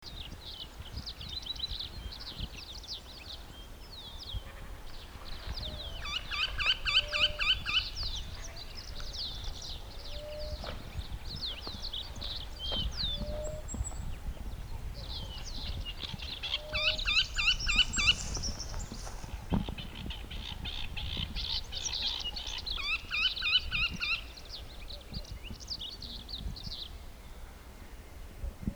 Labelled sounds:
Red-throated Wryneck (Jynx ruficollis)
- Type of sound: call
- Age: adult
- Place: Linden, Kloofeind, BFN, Free State, South Africa
- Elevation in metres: 1400
- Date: 2020-08-10 09:00
- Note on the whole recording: Used Olympus ME31 microphone with Olympus LS-P2 voice recorder